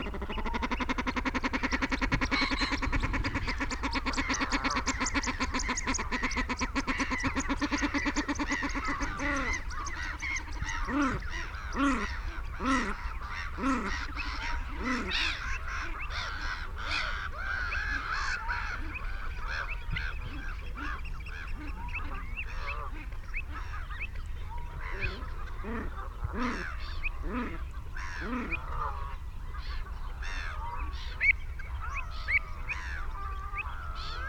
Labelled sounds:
Common Shelduck (Tadorna tadorna)
- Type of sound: call
- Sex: female, male
- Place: Suffolk Coastal District (near Gedgrave), Suffolk, England, United Kingdom
- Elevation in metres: 0
- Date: 2002-03-25 05:55
- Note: Shelduck calls ... RSPB Havergate Island ... Belpers Lagoon ... not filtered ... parabolic